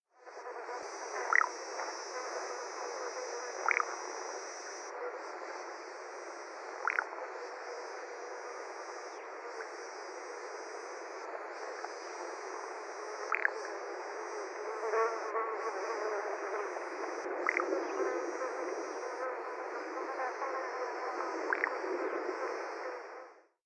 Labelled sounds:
Croaking Ground Dove (Columbina cruziana)
- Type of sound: song
- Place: Bagua Chica, Amazonas, Peru
- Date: 2007-12-27 11:30
- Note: ID certainty 100%. (Archiv. tape 522 side A track 171 seq. A)